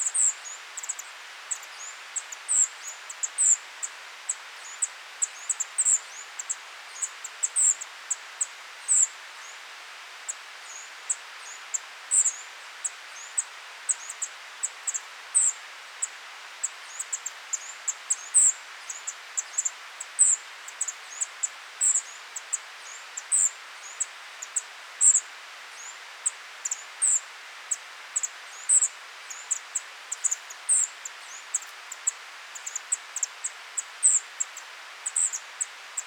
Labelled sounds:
Madeira Firecrest (Regulus madeirensis)
- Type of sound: call